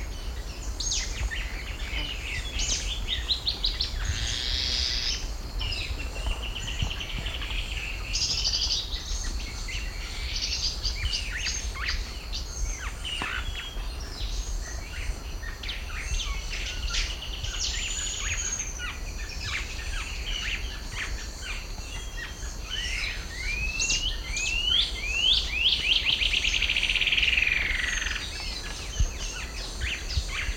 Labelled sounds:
Cinereous Antshrike (Thamnomanes caesius)
- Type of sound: song